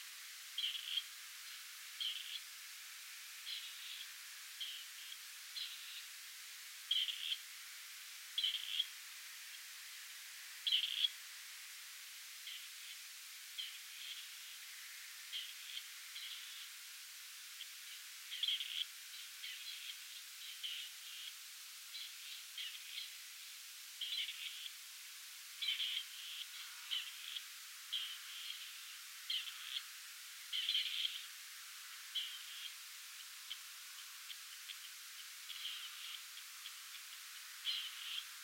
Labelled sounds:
Grey Partridge (Perdix perdix)